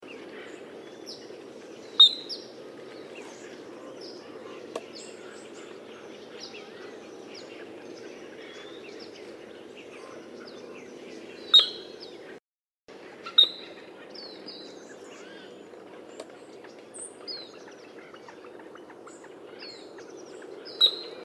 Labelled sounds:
Anna's Hummingbird (Calypte anna)
- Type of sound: mechanical dive display sound
- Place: Ranlett Place, Placer County, California, United States
- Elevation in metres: 170
- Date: 2020-11-16 07:52